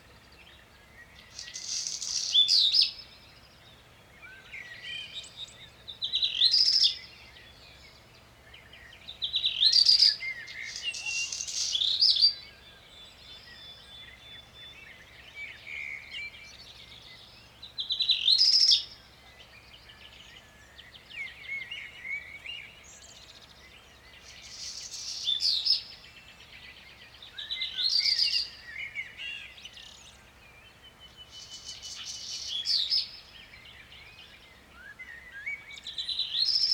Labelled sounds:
Black Redstart (Phoenicurus ochruros)